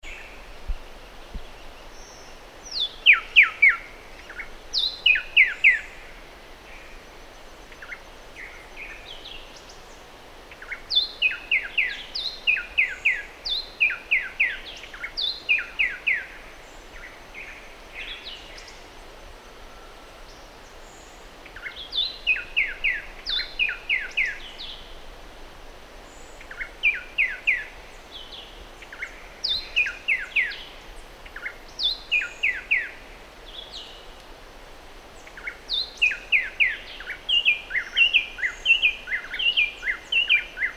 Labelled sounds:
Long-billed Wren (Cantorchilus longirostris)
- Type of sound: call, song
- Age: adult
- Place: Reserva Biológica do Tinguá, Nova Iguaçu, RJ, Brazil
- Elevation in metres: 435
- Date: 2018-03-03 08:00